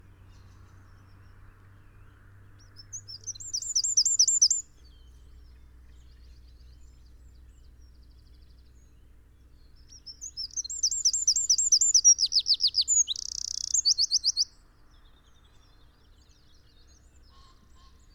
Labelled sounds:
Eurasian Wren (Troglodytes troglodytes)
- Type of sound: song
- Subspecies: troglodytes
- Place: Ryedale District (near Helperthorpe), North Yorkshire, England, United Kingdom
- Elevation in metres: 80
- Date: 2019-03-08 06:01